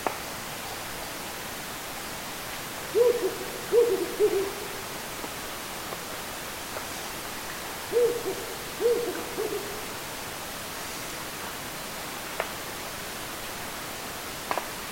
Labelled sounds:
African Wood Owl (Strix woodfordii)
- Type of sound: call